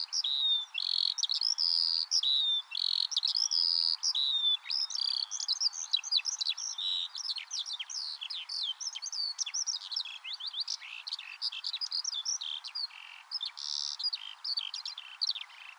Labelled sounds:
Eurasian Skylark (Alauda arvensis)
- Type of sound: song